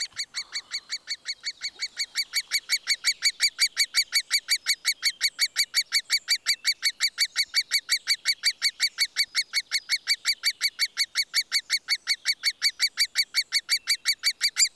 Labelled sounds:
Great Spotted Woodpecker (Dendrocopos major)
- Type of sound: begging call
- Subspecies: pinetorum
- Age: nestling
- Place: Szokolya, Vác District, Pest County, Hungary
- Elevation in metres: 320
- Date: 2011-05-14 10:00
- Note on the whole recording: Unmodified. Mature deciduous forest. The nesthole was 1.5 m high in a wild cherry tree. The nestlings were not old enough to peek out of the nesthole. The adult bird alarmed towards the end of the recording